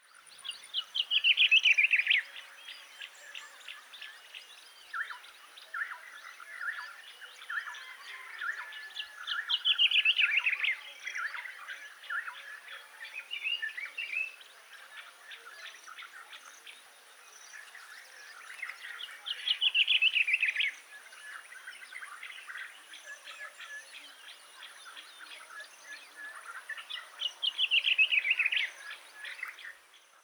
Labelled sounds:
Whistling Cisticola (Cisticola lateralis)
- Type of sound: song
- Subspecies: lateralis
- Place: Larteh, Akuapim North, Eastern Region, Ghana
- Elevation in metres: 130
- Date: 2018-06-03 11:30